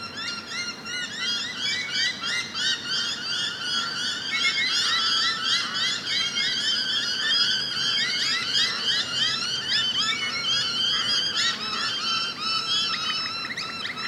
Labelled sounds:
Noisy Miner (Manorina melanocephala)
- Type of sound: call